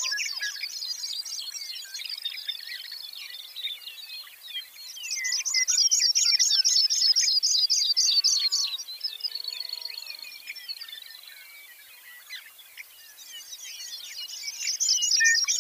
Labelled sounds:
Sprague's Pipit (Anthus spragueii)
- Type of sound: flight song